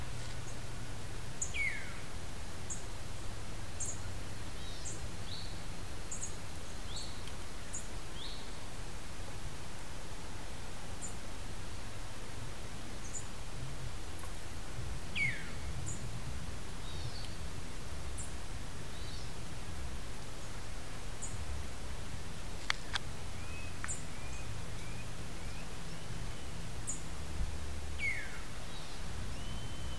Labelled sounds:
Buff-throated Woodcreeper (Xiphorhynchus guttatus)
- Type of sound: call
- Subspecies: guttatoides
- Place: Cuiabá, Mato Grosso, Brazil
- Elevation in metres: 220
- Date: 2020-04-18 09:00